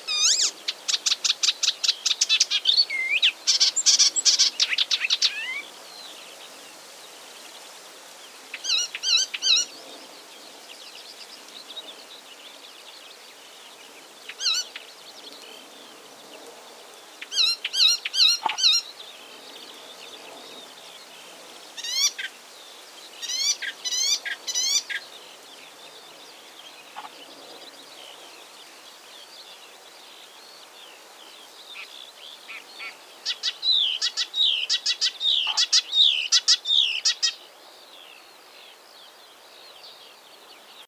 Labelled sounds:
Icterine Warbler (Hippolais icterina)
- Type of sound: song